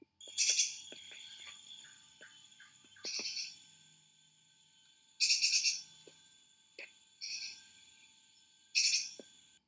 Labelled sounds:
Little Spiderhunter (Arachnothera longirostra)
- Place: Kecamatan Semboja, Kabupaten Kutai Kartanegara, Kalimantan Timur, Indonesia
- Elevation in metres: 60
- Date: 2021-10-09 09:02